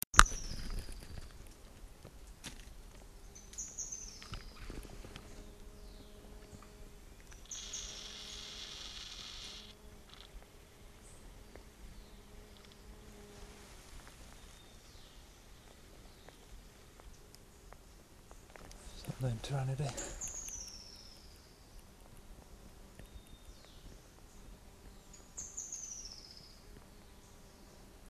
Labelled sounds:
Streak-capped Spinetail (Cranioleuca hellmayri)
- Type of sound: song
- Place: RNA El Dorado, Sierra de Santa Marta, Magdalena, Colombia
- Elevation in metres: 1800